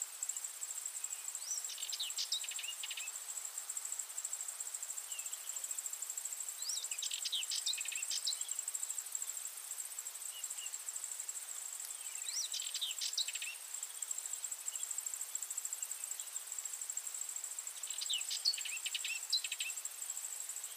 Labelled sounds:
Sardinian Warbler (Curruca melanocephala)